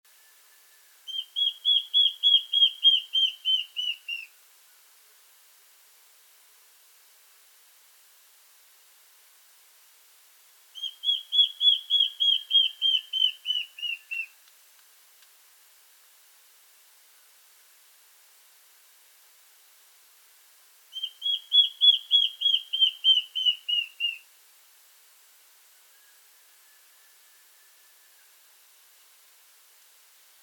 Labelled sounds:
Black-faced Antbird (Myrmoborus myotherinus)
- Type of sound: song
- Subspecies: myotherinus
- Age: adult
- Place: Chalalán Lodge, Parque Nacional Madidi, La Paz, Bolivia
- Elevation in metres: 360
- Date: 2023-10-30 06:48